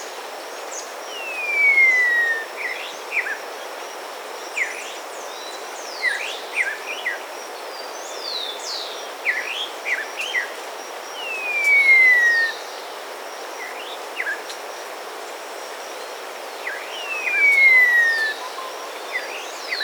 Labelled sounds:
Black-winged Saltator (Saltator atripennis)
- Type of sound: call
- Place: Ukuku Rural Lodge, Juntas, Ibague, Tolima, Colombia @ (4.5585, -75.3275), Colombia
- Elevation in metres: 1900
- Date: 2020-02-14 17:30